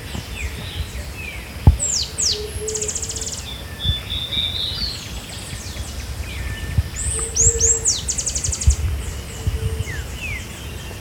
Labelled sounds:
Black-capped Sparrow (Arremon abeillei)
- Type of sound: song